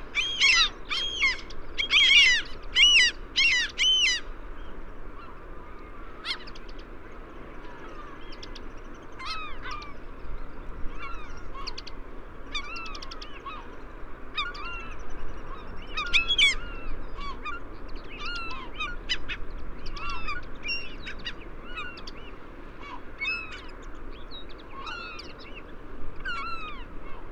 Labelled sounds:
Common Gull (Larus canus)